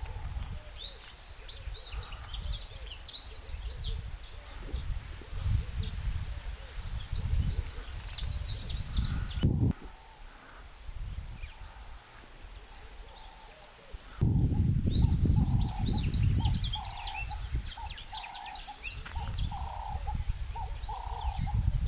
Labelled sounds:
Cape Canary (Serinus canicollis)
- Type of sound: song